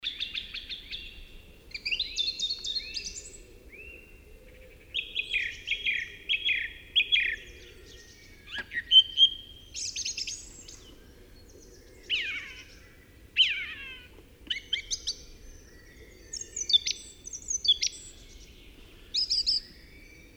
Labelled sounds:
Song Thrush (Turdus philomelos)
- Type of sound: song
- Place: Courtivron, Côte-d'Or, Bourgogne, France
- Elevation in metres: 320
- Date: 2016-03-17 08:30